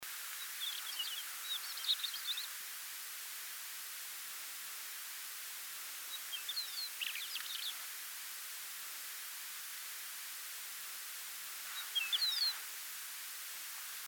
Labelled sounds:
White-throated Bush Chat (Saxicola insignis)
- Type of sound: song
- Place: Barig, stony ridges, Nariinteel, Övörkhangai, Mongolia
- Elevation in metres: 2800
- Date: 2018-06-15 10:39